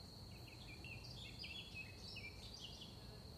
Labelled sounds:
Orchard Oriole (Icterus spurius)
- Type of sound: song
- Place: Harwood, Anne Arundel County, Maryland, United States
- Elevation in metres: 0
- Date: 2022-06-21 07:30